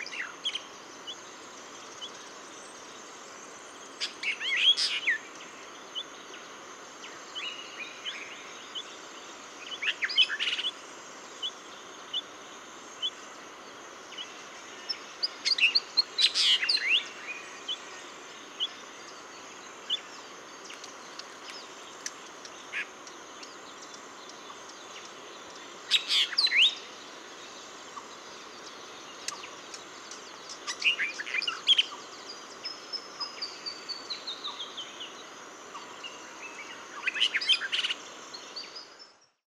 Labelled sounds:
Black-bellied Starling (Notopholia corusca)
- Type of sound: call